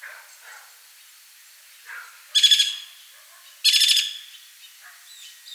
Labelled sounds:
Golden-cheeked Woodpecker (Melanerpes chrysogenys)
- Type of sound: call
- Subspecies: flavinuchus
- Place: Tres de Mayo, Emiliano Zapata, Morelos, Mexico
- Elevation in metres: 1500
- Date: 2020-07-26 08:00